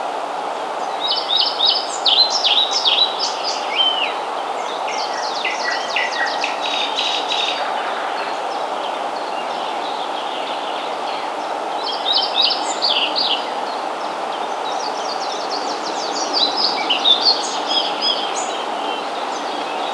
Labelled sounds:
Thrush Nightingale (Luscinia luscinia)
- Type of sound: song
- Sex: male
- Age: adult
- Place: Port (near Nizhnij Novgorod), Nizhny Novgorod Urban Okrug, Nizhegorodskaya oblast', Russian Federation
- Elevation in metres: 100
- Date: 2020-05-17 14:16
- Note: in a deciduous forest on a slope of the high bank of the river